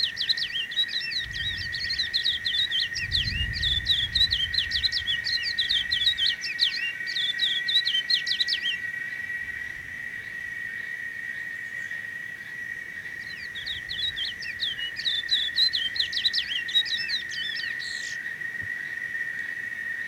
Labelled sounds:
Thick-billed Seed Finch (Sporophila funerea)
- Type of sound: song